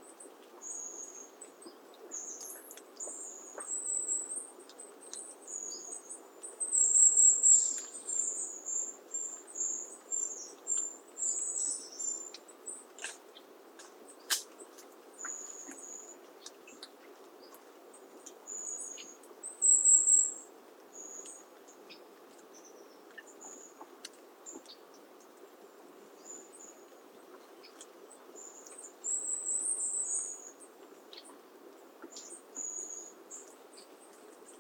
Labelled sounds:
Common Firecrest (Regulus ignicapilla)